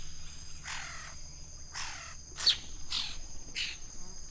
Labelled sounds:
Black-capped Donacobius (Donacobius atricapilla)
- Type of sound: call
- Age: adult
- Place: Sani Lodge, Sucumbíos, Ecuador
- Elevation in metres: 240
- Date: 2022-07-22 17:30